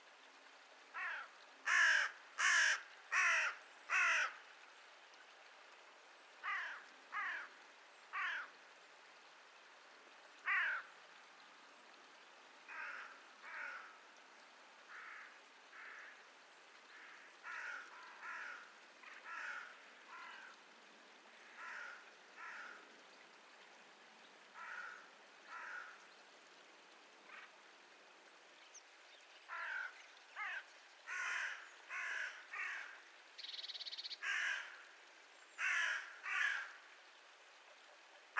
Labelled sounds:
Carrion Crow (Corvus corone)
- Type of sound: call, flight call
- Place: Underhill Farm, Peak National Park, Staffordshire, England, United Kingdom
- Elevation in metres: 340
- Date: 2017-10-30 11:00